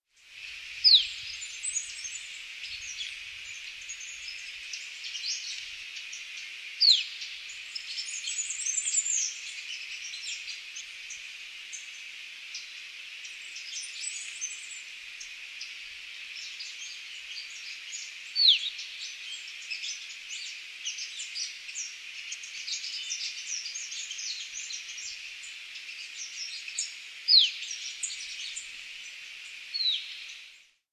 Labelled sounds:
Bolivian Tyrannulet (Zimmerius bolivianus)
- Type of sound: call
- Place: Manu Andean Slope, Cuzco, Peru
- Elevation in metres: 1000
- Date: 2009-07-31 09:00
- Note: ID certainty 100%. (Archiv. tape 547 side A track 81 seq. B)